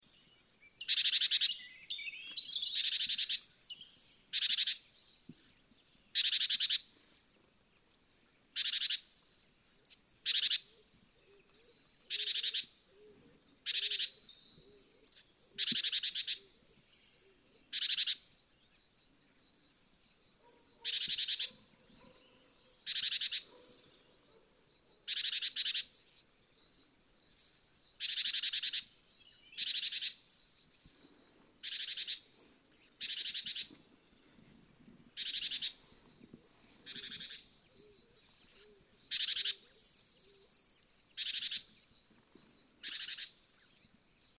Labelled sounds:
Great Tit (Parus major)
- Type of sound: call
- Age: adult
- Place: Navàs, El Bages, Catalunya, Spain
- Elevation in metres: 550
- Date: 2022-03-06 10:00